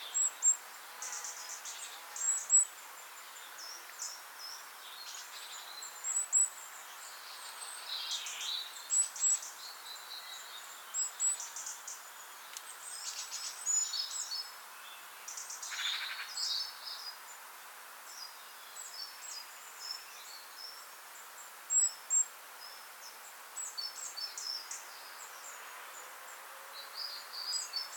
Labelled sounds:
Common Firecrest (Regulus ignicapilla)
- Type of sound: call